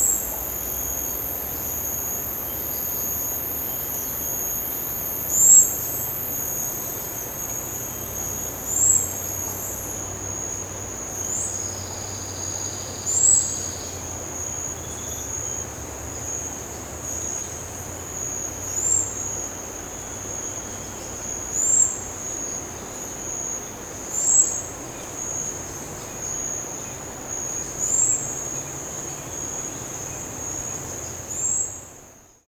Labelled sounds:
Yellow-olive Flatbill (Tolmomyias sulphurescens)
- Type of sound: call